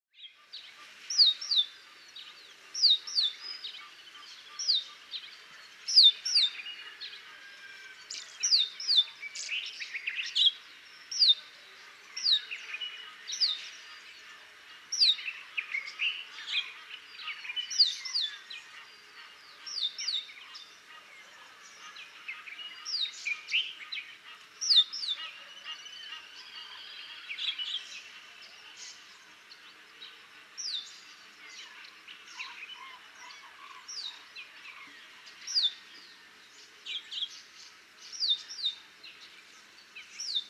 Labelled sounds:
Mocking Cliff Chat (Thamnolaea cinnamomeiventris)
- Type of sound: call
- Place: Lake Bishoftu, Ethiopia
- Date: 2015-12-19 7:00